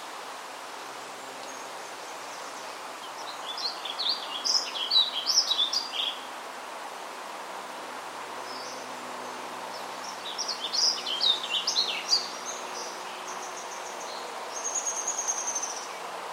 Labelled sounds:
Warbling Vireo (Vireo gilvus)
- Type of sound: song